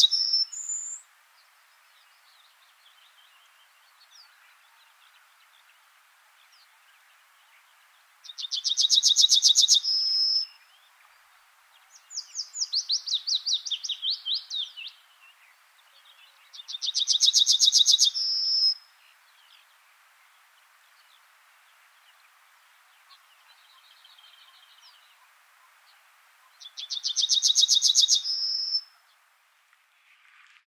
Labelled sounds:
Yellowhammer (Emberiza citrinella)
- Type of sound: song